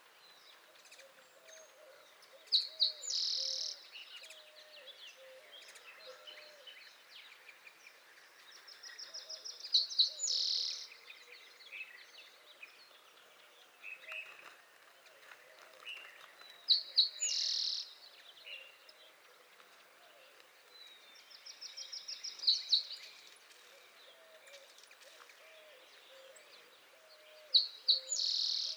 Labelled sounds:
Spotted Towhee (Pipilo maculatus)
- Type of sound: song